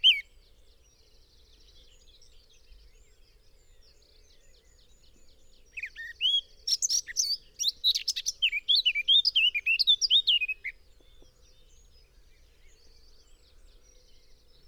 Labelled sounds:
Eurasian Blackcap (Sylvia atricapilla)
- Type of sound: song